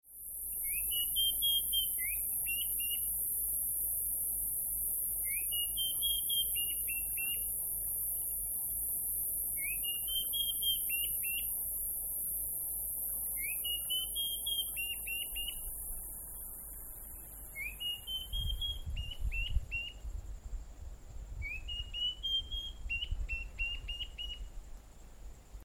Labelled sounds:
White-browed Scrub Robin (Cercotrichas leucophrys)
- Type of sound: song
- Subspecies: vulpina
- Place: Kutani, Dar es Salaam, Tanzania
- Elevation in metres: 10
- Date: 2010-02-07 07:30
- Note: Not seen and ID not 100% certain, but most likely this species